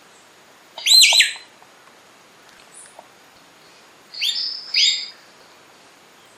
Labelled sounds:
Cinnamon-vented Piha (Lipaugus lanioides)
- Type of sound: call, song
- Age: adult
- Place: São Bento do Sul, Estrada do tropeiro, Santa Catarina, Brazil
- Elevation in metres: 120
- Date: 2022-05-14 12:54